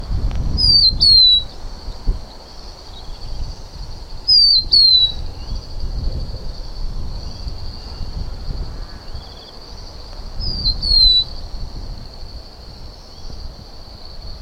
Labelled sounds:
Rufous-naped Lark (Mirafra africana)
- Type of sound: call
- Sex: male
- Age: adult
- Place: Praalhoek grassland, Jagersfontein rd, Bloemfontein, Free State, South Africa
- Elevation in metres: 1400
- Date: 2021-01-28 09:30